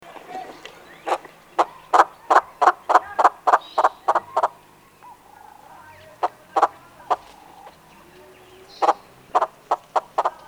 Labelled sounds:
Eastern Yellow-billed Hornbill (Tockus flavirostris)
- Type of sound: call
- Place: Afar Plains, Ethiopia
- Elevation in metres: 950
- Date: 2014-12-22 08:00
- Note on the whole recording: natural vocalization; calls from the same bird as in XC215423